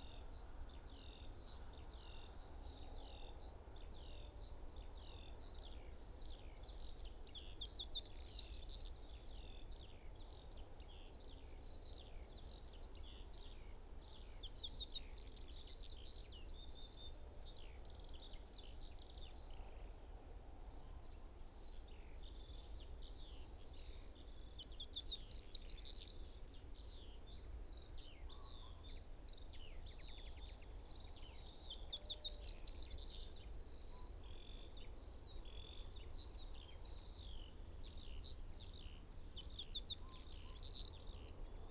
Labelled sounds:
Corn Bunting (Emberiza calandra)
- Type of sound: song